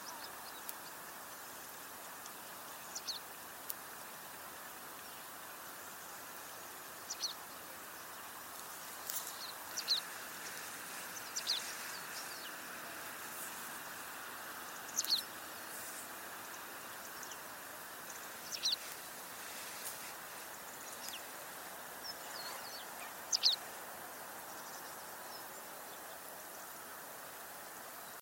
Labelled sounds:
White Wagtail (Motacilla alba)
- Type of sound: call